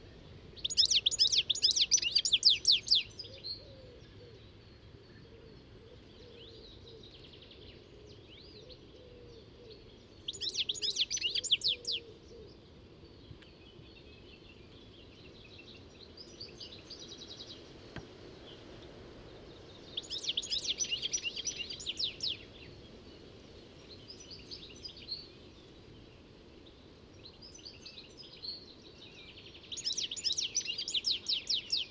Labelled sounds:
European Goldfinch (Carduelis carduelis)
- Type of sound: song
- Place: Arrondissement de Toul (near Jaulny), Meurthe-et-Moselle, Grand Est, France
- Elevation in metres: 220
- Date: 2023-06-03 09:30